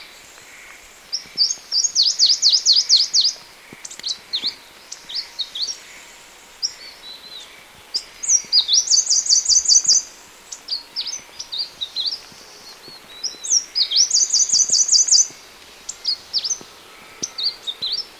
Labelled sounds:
Claudia's Leaf Warbler (Phylloscopus claudiae)
- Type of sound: song